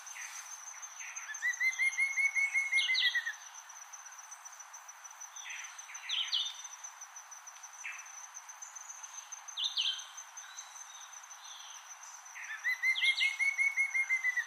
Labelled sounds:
Spot-breasted Antvireo (Dysithamnus stictothorax)
- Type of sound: song
- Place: Green Trail, Reserva Ecológica de Guapiaçu, RJ, Brazil
- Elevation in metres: 170
- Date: 2015-10-03 08:30